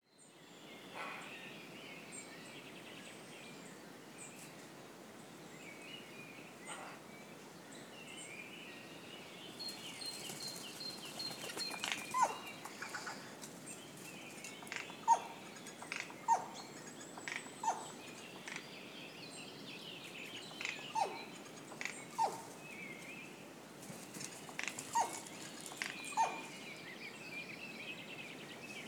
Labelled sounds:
Eurasian Jay (Garrulus glandarius)
- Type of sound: call
- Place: Montfort-sur-Boulzane, Aude, Occitanie, France
- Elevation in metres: 1300
- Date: 2021-05-09 10:30